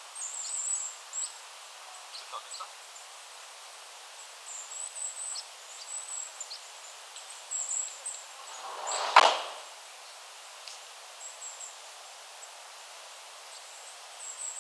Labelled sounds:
Goldcrest (Regulus regulus)